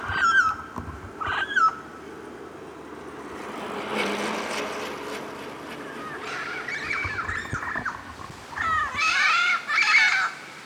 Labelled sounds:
Yellow-headed Amazon (Amazona oratrix)
- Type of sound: call
- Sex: female, male
- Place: Stuttgart, Unterer Schlossgarten, Baden-Württemberg, Germany
- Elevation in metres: 220
- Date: 2018-07-15 07:22
- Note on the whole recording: Now, Mimi & Rodolfo show a stronger impressing behaviour. Then they take off. High-pass filter 200 Hz 12 dB. "Swabian" Yellow-headed Amazon (Amazona oratrix) in Stuttgart / Germany